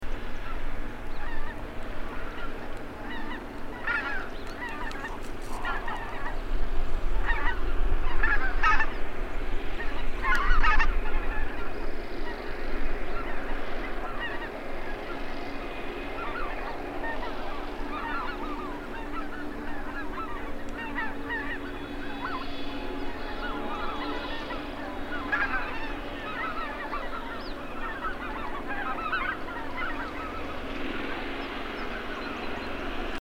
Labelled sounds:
Greater White-fronted Goose (Anser albifrons)
- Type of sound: call
- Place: Victoria Golf Course, Oak Bay, Vancouver Island, BC, Canada
- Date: 2013-04-22 07:42
- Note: flock of 240 flying over; poor recording Recorded on a Marantz PMD661 recorder using a Sennheiser ME66 microphone